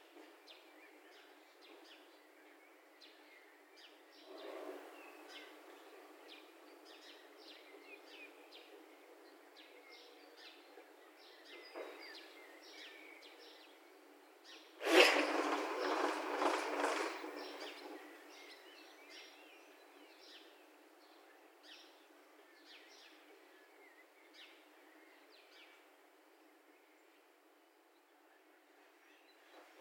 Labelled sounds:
House Sparrow (Passer domesticus)